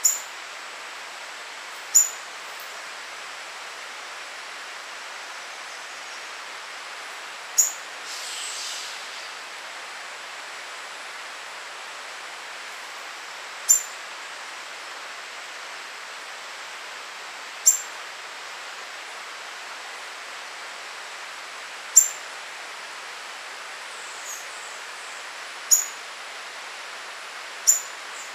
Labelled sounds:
Yellow-olive Flatbill (Tolmomyias sulphurescens)
- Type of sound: call